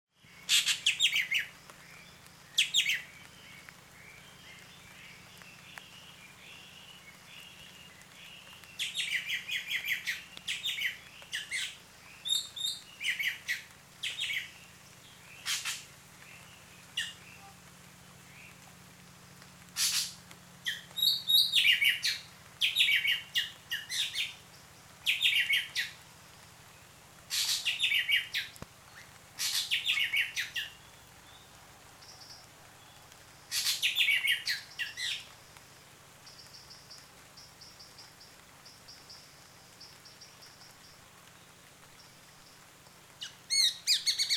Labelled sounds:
Bronzed Drongo (Dicrurus aeneus)
- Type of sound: call
- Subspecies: braunianus
- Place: Qimei, Ruisui Township, Hualien County, Taiwan
- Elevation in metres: 200
- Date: 2011-03-31 09:30